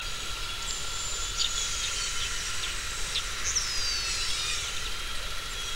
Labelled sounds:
Yellowish Pipit (Anthus lutescens)
- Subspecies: lutescens